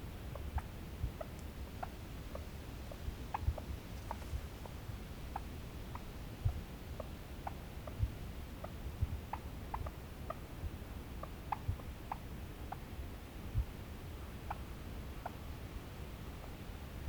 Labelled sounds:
Wild Turkey (Meleagris gallopavo)
- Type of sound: call